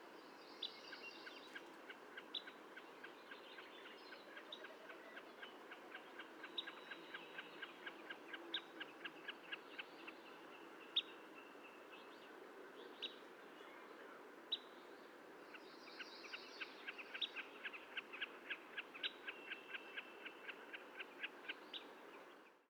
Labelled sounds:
Wilson's Snipe (Gallinago delicata)
- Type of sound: song